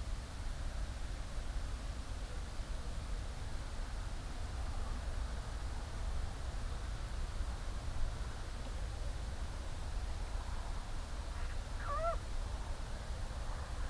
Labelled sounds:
Little Owl (Athene noctua)